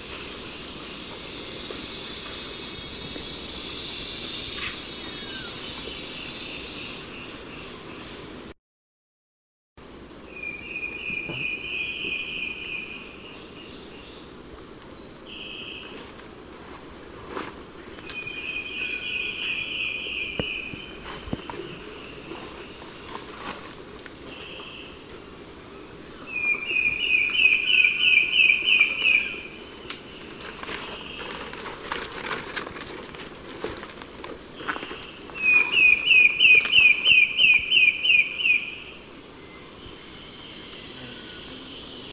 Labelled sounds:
Sooty Antbird (Percnostola fortis)
- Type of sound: song